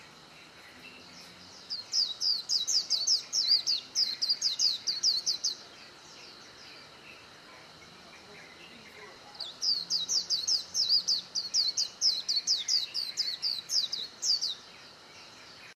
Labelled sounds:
Swinhoe's White-eye (Zosterops simplex)
- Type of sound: song